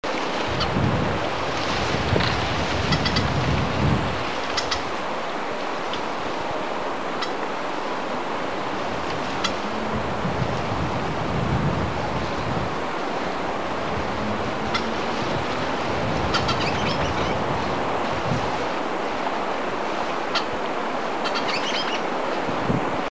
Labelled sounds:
Grass-green Tanager (Chlorornis riefferii)
- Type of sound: call
- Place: Reyes Rivera's place, Pachachupan, Huanuco, Peru
- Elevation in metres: 2600
- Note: score for short calls